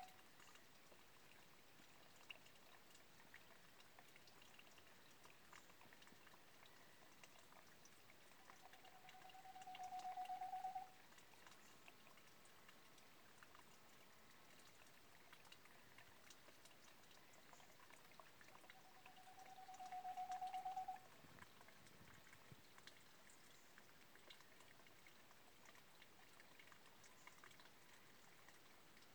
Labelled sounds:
Moustached Antpitta (Grallaria alleni)
- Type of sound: song